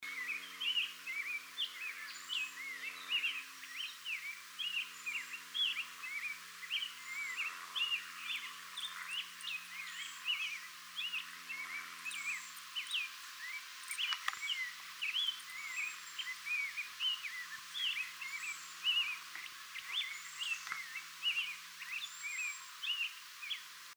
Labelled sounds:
Rose-breasted Grosbeak (Pheucticus ludovicianus)
- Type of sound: song
- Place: Bald Mountain Park, South RA, Oakland County, MI, United States
- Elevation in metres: 280
- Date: 2016-06-26 09:00